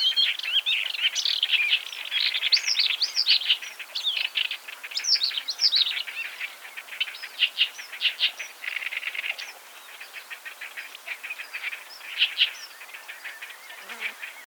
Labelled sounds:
Paddyfield Warbler (Acrocephalus agricola)
- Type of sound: song